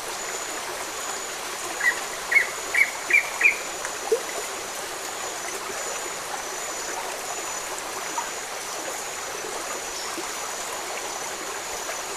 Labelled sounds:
Black Antbird (Cercomacroides serva)
- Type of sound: song